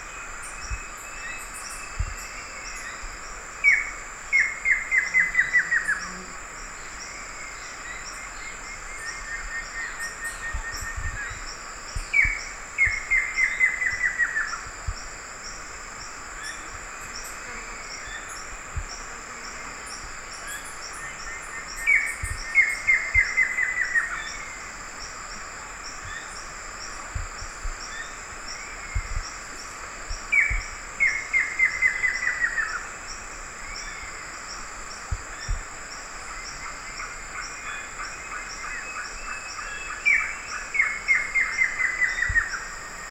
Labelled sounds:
White-lined Antbird (Myrmoborus lophotes)
- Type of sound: song